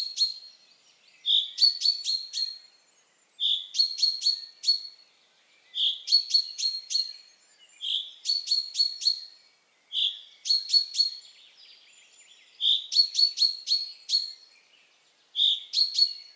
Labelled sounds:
Common Chaffinch (Fringilla coelebs)